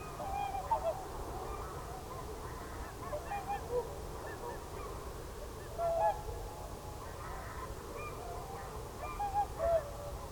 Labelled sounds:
Greater White-fronted Goose (Anser albifrons)
- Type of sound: nocturnal flight call